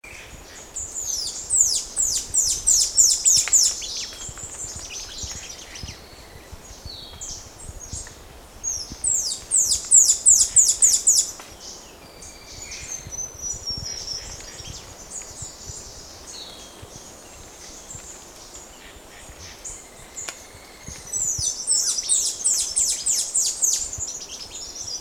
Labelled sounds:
Montane Woodcreeper (Lepidocolaptes lacrymiger)
- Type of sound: call
- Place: Reserva Natural La Riviera, Palestina, Huila, Colombia
- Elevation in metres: 2100
- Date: 2015-12-26 09:00
- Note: Series of ~8 descending calls made in a series, repeated every 25 seconds or so. Made by a bird in mature intact forest at 2100m